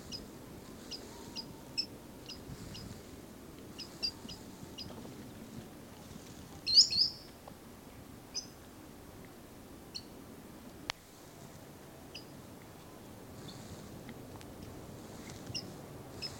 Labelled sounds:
Solitary Sandpiper (Tringa solitaria)
- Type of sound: call